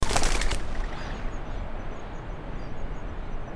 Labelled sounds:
Madagascar Green Pigeon (Treron australis)
- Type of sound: wing noise
- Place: Antsiranana Urban, Antsiranana Province, Madagascar
- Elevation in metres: 40
- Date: 2020-08-18 18:00